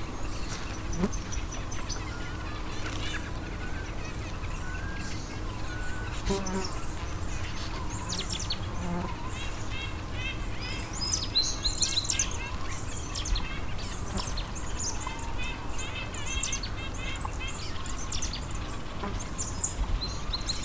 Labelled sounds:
Chestnut-backed Chickadee (Poecile rufescens)
- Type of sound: call
- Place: Rocky Point Bird Observatory, Metchosin, Vancouver Island, BC, Canada
- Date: 2012-07-24 08:00
- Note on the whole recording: adults; whistling calls given during wing-fluttering with another individual in close proximity, followed by gargle calls with another individual nearby. Recorded on a Marantz PMD661 recorder using a Sennheiser ME66 microphone